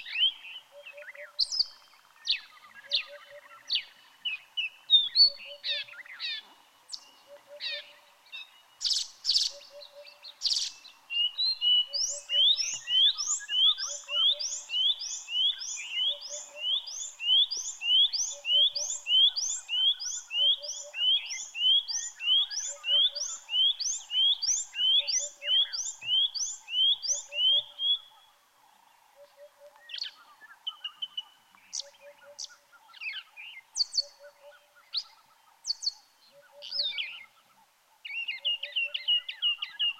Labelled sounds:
Kalahari Scrub Robin (Cercotrichas paena)
- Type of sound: song